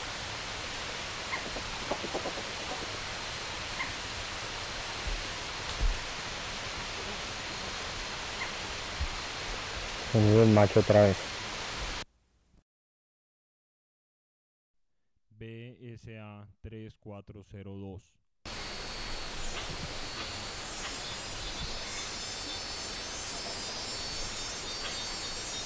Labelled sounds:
Pompadour Cotinga (Xipholena punicea)